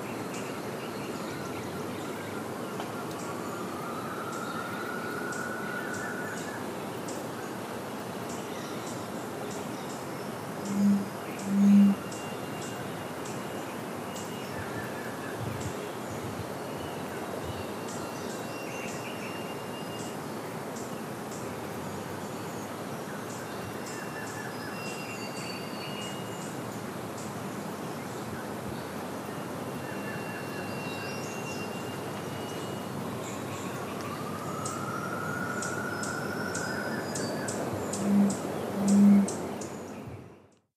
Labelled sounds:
Red-ruffed Fruitcrow (Pyroderus scutatus)
- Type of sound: song